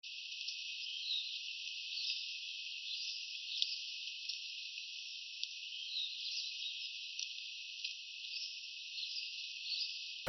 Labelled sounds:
Eurasian Siskin (Spinus spinus)
- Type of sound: call
- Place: Abchasia, Pizunda, Georgia
- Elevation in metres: 80
- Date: 2014-08-20 08:30